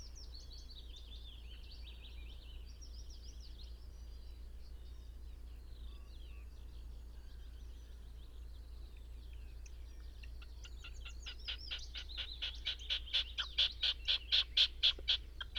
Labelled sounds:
Red-legged Partridge (Alectoris rufa)
- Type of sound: call